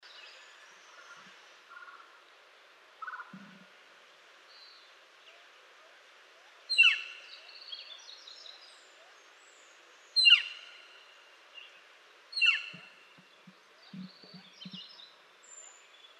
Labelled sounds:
Northern Flicker (Colaptes auratus)
- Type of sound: begging call, call
- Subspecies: collaris
- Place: Cave Creek Canyon, Middle Fork, Chiricahua Mountains, Cochise County, Arizona, United States
- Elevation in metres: 1600
- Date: 2015-06-11 05:54